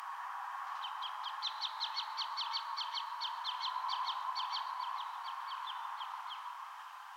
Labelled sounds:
Little Owl (Athene noctua)
- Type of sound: alarm call, call
- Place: Arrondissement de Compiègne (near Candor), Oise, Hauts-de-France, France
- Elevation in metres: 70
- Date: 2022-08-08 05:28
- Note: Nocmig : enregistreur Zoom H5, micros omnidirectionnels (stéréo), high pass filter 1000 Hz Habitat : village, openfields, boisements SNR : 23 dB (ISO/ITU)